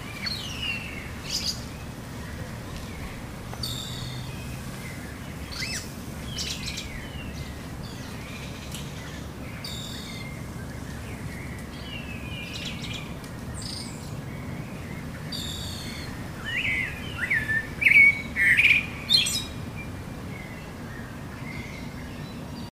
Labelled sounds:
Rufous-backed Thrush (Turdus rufopalliatus)
- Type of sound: song